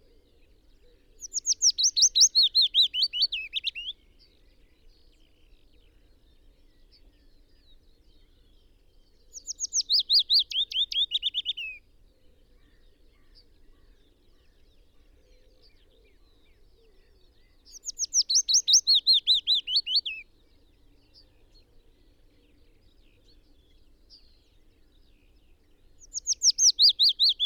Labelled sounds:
Willow Warbler (Phylloscopus trochilus)
- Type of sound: song